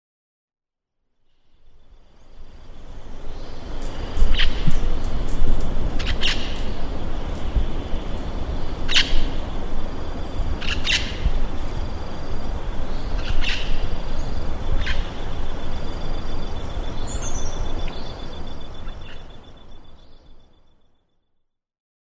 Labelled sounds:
Scaly-headed Parrot (Pionus maximiliani)
- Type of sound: flight call
- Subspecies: melanoblepharus
- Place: Parque Anhanguera, São Paulo - SP, Brazil
- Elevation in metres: 760
- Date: 2010-08-18 07:00